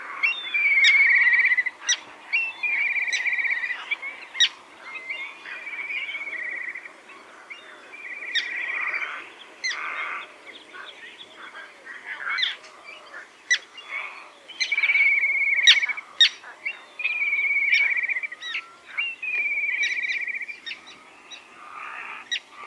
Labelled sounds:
Black Kite (Milvus migrans)
- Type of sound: flight call
- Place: Vauvert, Gard, Occitanie, France
- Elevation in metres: 0
- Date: 2017-07-29 08:00